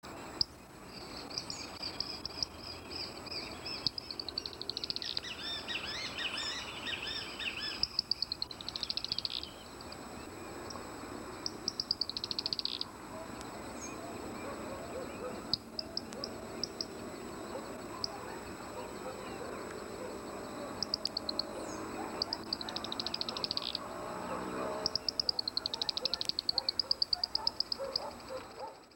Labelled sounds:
Fork-tailed Flycatcher (Tyrannus savana)
- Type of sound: call, song
- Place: Near Arroio Pelotas - Pelotas, Rio Grande do Sul, Brazil
- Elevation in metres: 0
- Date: 2008-02-04 06:55